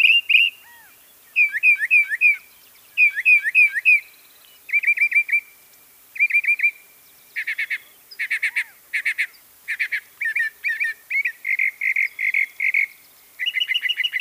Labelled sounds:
Northern Mockingbird (Mimus polyglottos)